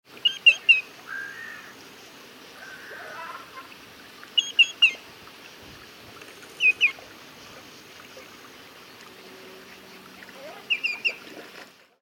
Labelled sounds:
Common Greenshank (Tringa nebularia)
- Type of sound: call
- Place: Općina Pag, Zadarska županija, Croatia
- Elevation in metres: 110
- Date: 2020-08-18 06:00